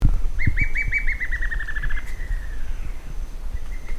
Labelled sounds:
Plain Antvireo (Dysithamnus mentalis)
- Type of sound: song
- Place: Brazil Tocantins, Brazil
- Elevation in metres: 150
- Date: 2009-04-20 07:30